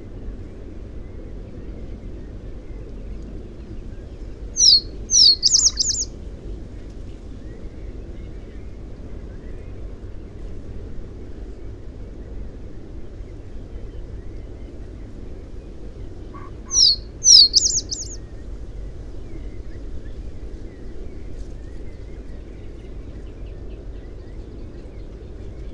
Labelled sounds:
Common Reed Bunting (Emberiza schoeniclus)
- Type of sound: song